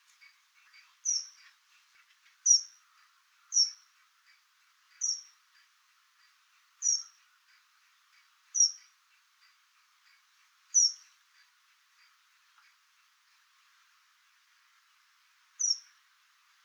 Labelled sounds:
Dunnock (Prunella modularis)
- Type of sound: call
- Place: Maarssen, Maarssen, Utrecht, Netherlands
- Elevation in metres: 0
- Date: 2017-09-24 11:40